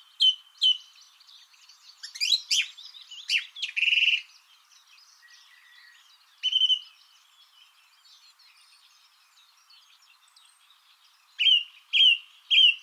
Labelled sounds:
Song Thrush (Turdus philomelos)
- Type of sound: song